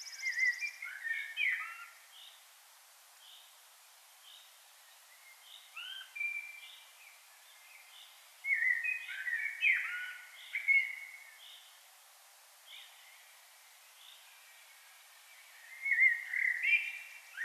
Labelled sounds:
Common Blackbird (Turdus merula)
- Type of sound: song